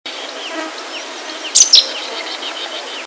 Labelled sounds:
Grey-breasted Prinia (Prinia hodgsonii)
- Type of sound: call
- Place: Nyaung-U, Nyaung-U, Mandalay Region, Myanmar
- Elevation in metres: 80
- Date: 2018-03-31 10:45